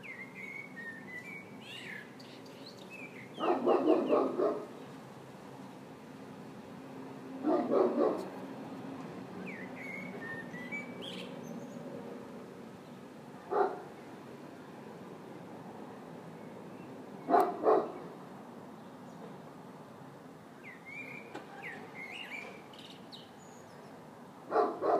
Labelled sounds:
Common Blackbird (Turdus merula)